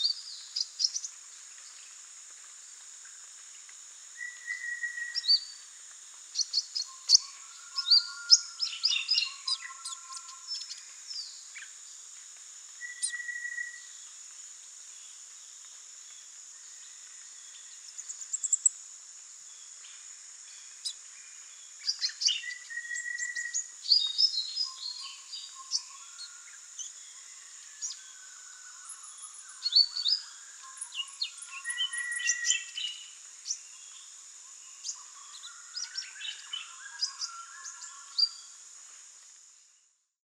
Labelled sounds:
Van Hasselt's Sunbird (Leptocoma brasiliana)
- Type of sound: song